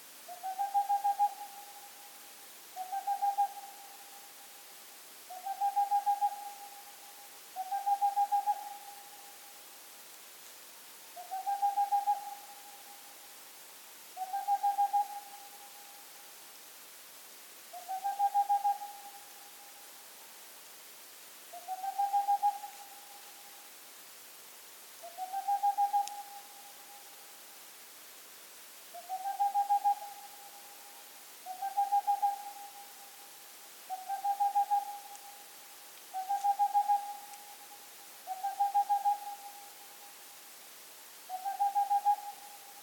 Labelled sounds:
Boreal Owl (Aegolius funereus)
- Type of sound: song